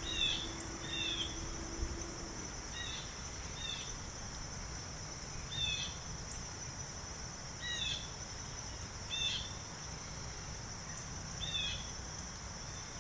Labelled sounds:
Blue Jay (Cyanocitta cristata)
- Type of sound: alarm call